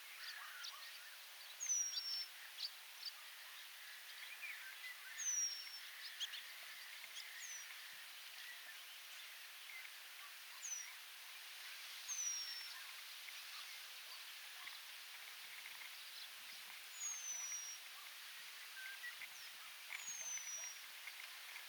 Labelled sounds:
Eurasian Penduline Tit (Remiz pendulinus)
- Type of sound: call